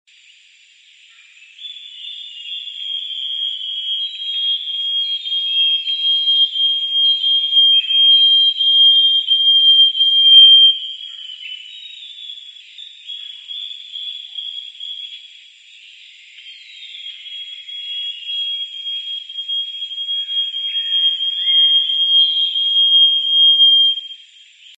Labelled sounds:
Blue Jewel-babbler (Ptilorrhoa caerulescens)
- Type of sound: song
- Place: Nimbokrang, Indonesia
- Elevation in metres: 40
- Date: 2009-08-01